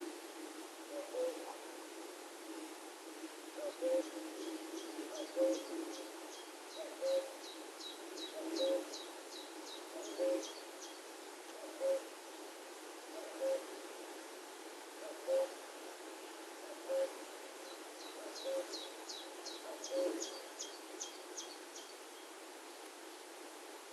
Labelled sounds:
Common Cuckoo (Cuculus canorus)
- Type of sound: song
- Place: East of awo-Senioren Haunstetten - near Augsburg, Germany
- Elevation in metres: 500
- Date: 2015-06-11 15:00